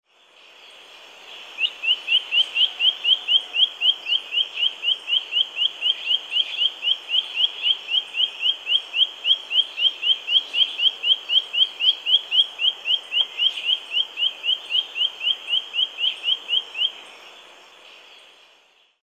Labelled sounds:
Piratic Flycatcher (Legatus leucophaius)
- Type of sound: ('fast') alternate song
- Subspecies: leucophaius
- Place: Esmeraldas: Playa de Oro, foothill zone ca. 7 km E of village, Río Santiago, Ecuador
- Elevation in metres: 100